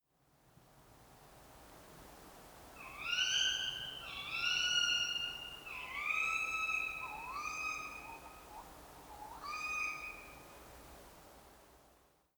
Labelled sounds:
Tawny Owl (Strix aluco)
- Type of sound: call
- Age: adult
- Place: Patthorst (Gütersloh-Steinhagen, North Rhine-Westphalia), Germany
- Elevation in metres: 100
- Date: 2021-12-16 07:05
- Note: Unattended AudioMoth recording (slight noise reduction in Audacity). [Within five kilometre radius of the given location]